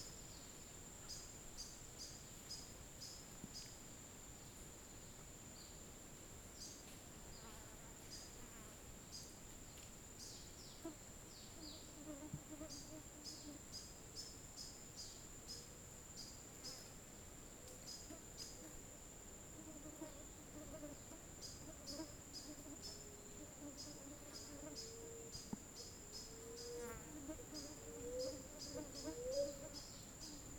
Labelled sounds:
Pacific Emerald Dove (Chalcophaps longirostris)
- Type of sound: call